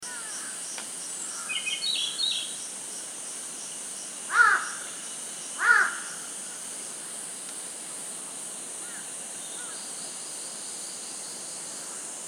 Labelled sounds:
Okinawa Robin (Larvivora namiyei)
- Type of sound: song
- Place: Oku area, Kunigami, Okinawa Prefecture, Japan
- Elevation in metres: 190
- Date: 2013-06-14 09:04